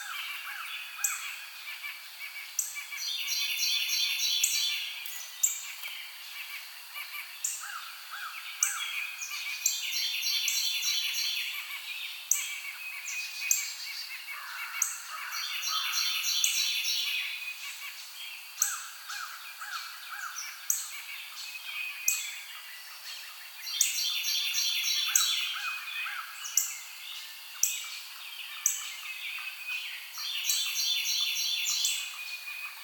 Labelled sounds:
Carolina Wren (Thryothorus ludovicianus)
- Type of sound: song
- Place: Hendrix Habitat - Fairview, Williamson County, Tennessee, United States
- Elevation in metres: 260
- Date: 2020-05-25 06:00